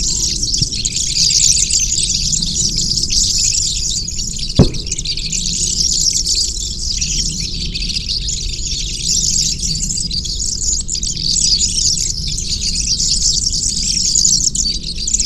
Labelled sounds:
Corn Bunting (Emberiza calandra)